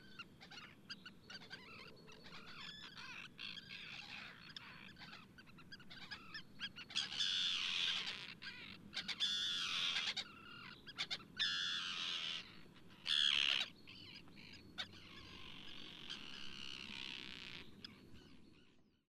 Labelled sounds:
Black-headed Gull (Chroicocephalus ridibundus)
- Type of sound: call